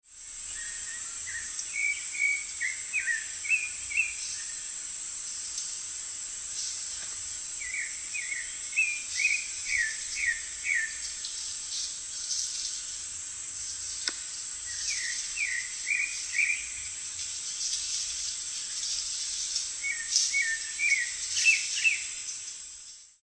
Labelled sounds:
Pale-breasted Thrush (Turdus leucomelas)
- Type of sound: song
- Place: Rio Verde, Rio Verde, Goiás, Brazil
- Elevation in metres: 750
- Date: 2014-10-28 17:00
- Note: Sound filtered to remove river noise